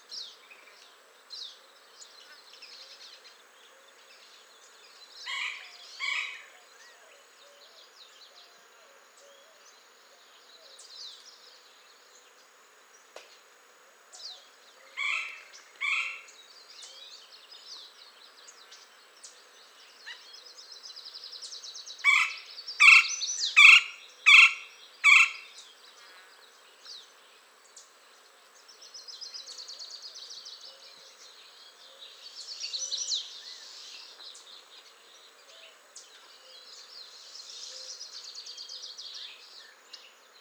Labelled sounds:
Gila Woodpecker (Melanerpes uropygialis)
- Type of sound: call